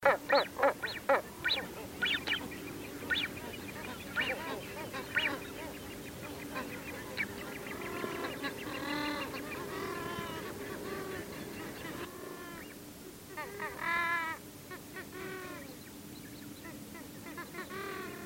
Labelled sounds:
Upland Goose (Chloephaga picta)
- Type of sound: call
- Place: Punta Arenas, Región de Magallanes y de la Antártica Chilena, Región de Magallanes y de la Antártica Chilena, Chile
- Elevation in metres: 20
- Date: 2015-04-12 08:00